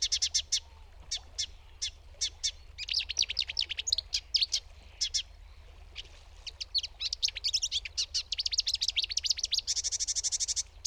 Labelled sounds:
Marsh Warbler (Acrocephalus palustris)
- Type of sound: song